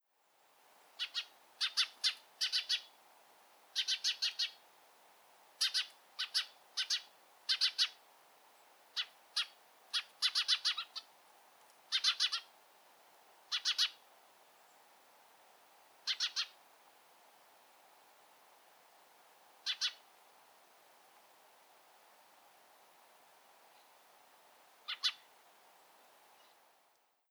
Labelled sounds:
Eurasian Tree Sparrow (Passer montanus)
- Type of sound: call
- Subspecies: montanus
- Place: Järveküla, Tarvastu Parish, Viljandi County, Estonia
- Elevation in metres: 50
- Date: 2021-01-01 10:00
- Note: Che-che-calls. HPF NR